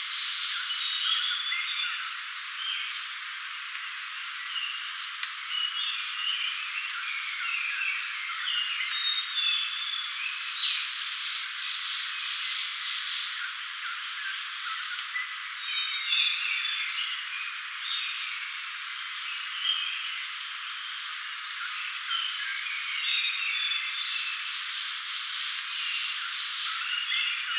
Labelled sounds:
Swynnerton's Robin (Swynnertonia swynnertoni)